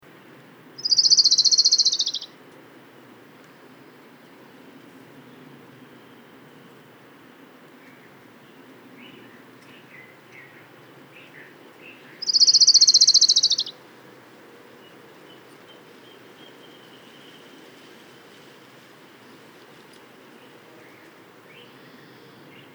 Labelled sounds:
Orange-crowned Warbler (Leiothlypis celata)
- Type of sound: song
- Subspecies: lutescens
- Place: Mix Canyon Road, Solano County, California, United States
- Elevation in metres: 280
- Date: 2016-03-24 08:43